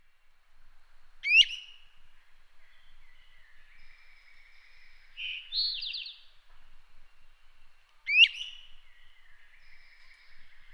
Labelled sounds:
Great Crested Flycatcher (Myiarchus crinitus)
- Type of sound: call
- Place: Sewanee, Franklin County, Tennessee, United States
- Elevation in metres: 580
- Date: 2008-05-12 18:46
- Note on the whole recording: Contact notes from one bird of a foraging pair